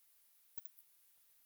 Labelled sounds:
Common Pipistrelle (Pipistrellus pipistrellus)
- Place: Gemeinde Schlins (near Schlins), Feldkirch, Vorarlberg, Austria
- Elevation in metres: 550
- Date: 2008-07-04 22:30
- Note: Chiroptera Test maternity roost of Pipistrellus pipistrellus 10x time expanded original file (sample rate 44,1 kHz) transformed into "real time" - file by Audacity (new sample rate 441 kHz)